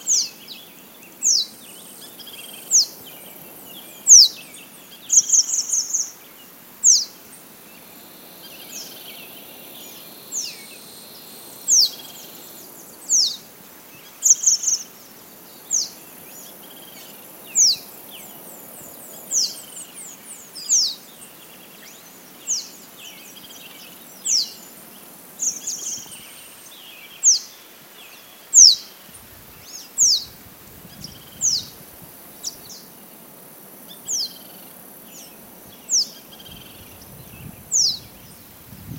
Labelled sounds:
Blue-and-white Swallow (Pygochelidon cyanoleuca)